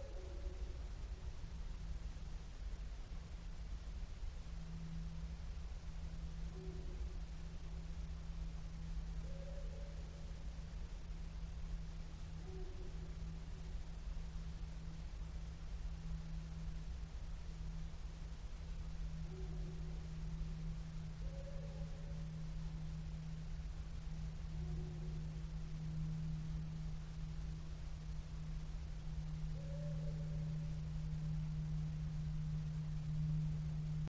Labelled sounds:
Eurasian Eagle-Owl (Bubo bubo)
- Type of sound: song